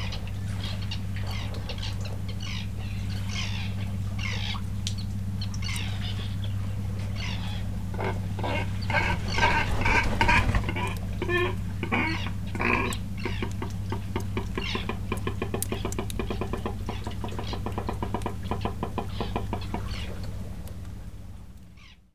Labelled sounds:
Spotted Shag (Phalacrocorax punctatus)
- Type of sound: call